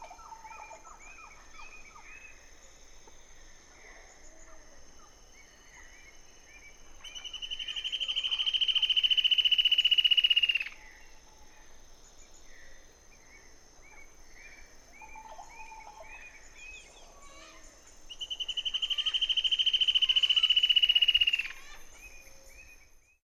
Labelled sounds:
White-browed Antbird (Myrmoborus leucophrys)
- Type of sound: song